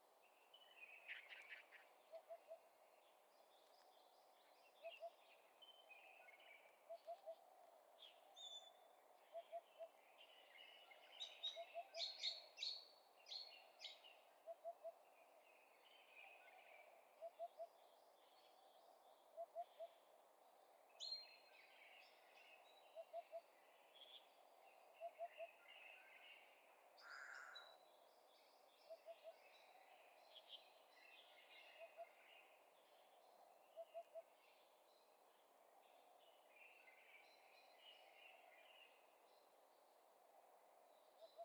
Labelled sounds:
Eurasian Hoopoe (Upupa epops)
- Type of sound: song